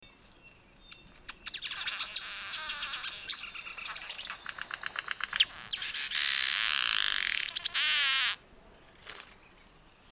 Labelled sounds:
Vitelline Masked Weaver (Ploceus vitellinus)
- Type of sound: call, song
- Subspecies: uluensis
- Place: Negele - Soda Road, 47 km east of Soda, Ethiopia
- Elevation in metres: 1200
- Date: 2015-01-05 11:50
- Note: song from the same bird as in XC268896